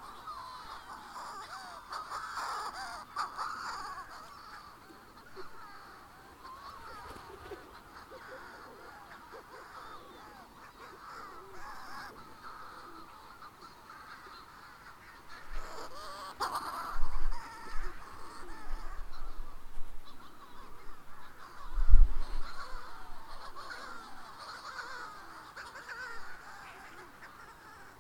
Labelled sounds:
Manx Shearwater (Puffinus puffinus)